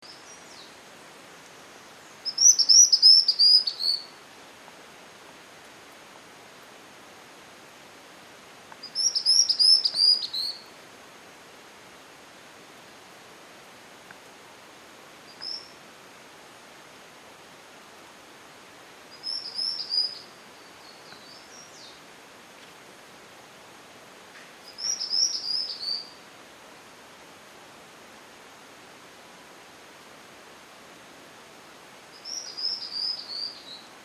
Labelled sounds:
Squamate Antbird (Myrmoderus squamosus)
- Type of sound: song
- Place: Terra de Areia, Rio Grande do Sul, Brazil
- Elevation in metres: 20
- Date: 2011-08-06 10:40